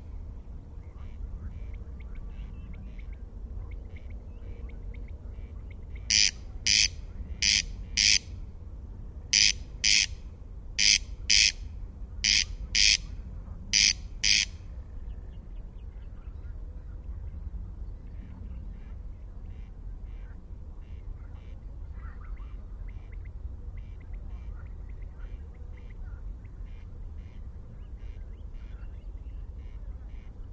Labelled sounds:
Corn Crake (Crex crex)
- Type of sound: song